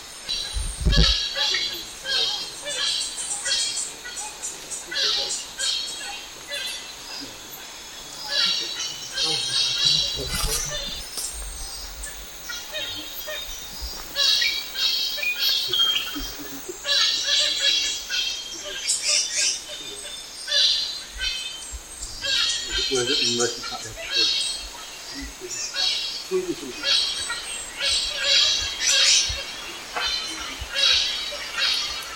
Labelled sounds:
Mindanao Hornbill (Penelopides affinis)
- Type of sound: call
- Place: PICOP, Bislig, Mindanao, Philippines
- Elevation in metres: 160
- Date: 2015-01-25 09:30